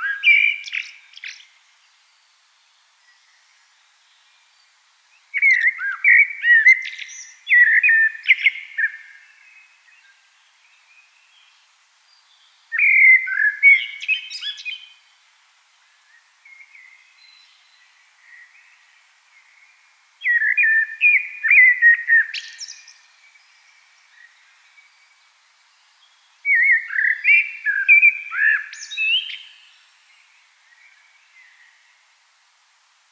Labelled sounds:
Common Blackbird (Turdus merula)
- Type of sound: song